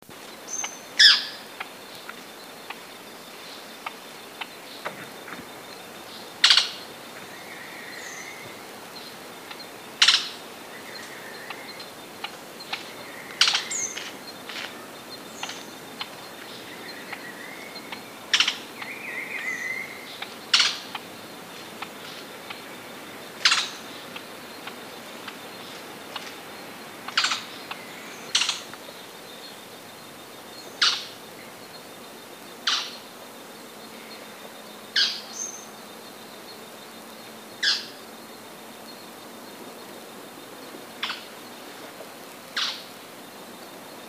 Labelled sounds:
Canebrake Groundcreeper (Clibanornis dendrocolaptoides)
- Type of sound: call
- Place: Hotel Itaytyba - Aldeia dos Pioneiros, Tibagi, PR, Brazil
- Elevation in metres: 950
- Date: 2009-04-19 07:40